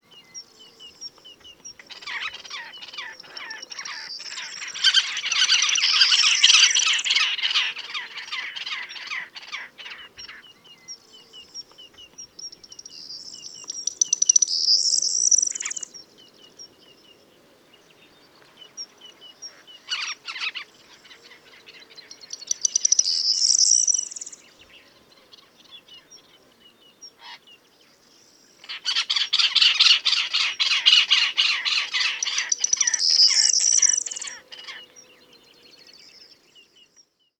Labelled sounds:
Great Spotted Cuckoo (Clamator glandarius)
- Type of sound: call
- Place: West Jaraicejo, Extremadura, Spain
- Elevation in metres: 440
- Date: 2013-04-02 18:55